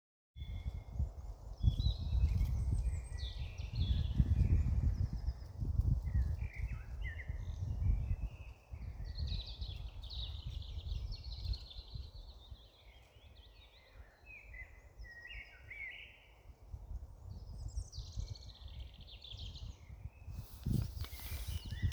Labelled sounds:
European Robin (Erithacus rubecula)
- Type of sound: song
- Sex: male
- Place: Forest, near swamp, Poland
- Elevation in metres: 143
- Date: 2022-04-24 14:30
- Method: in the hand
- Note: habitat: young forest with short trees near swamp